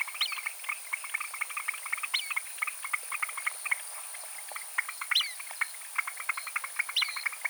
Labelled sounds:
Black-bellied Whistling Duck (Dendrocygna autumnalis)
- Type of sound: flight call, frogs
- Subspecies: fulgens
- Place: Privanzas Los Mochis Ahome, Sinaloa, Mexico
- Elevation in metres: 10
- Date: 2019-08-10 08:00
- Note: moto g5 plus en app Recforge II y bowl de aluminio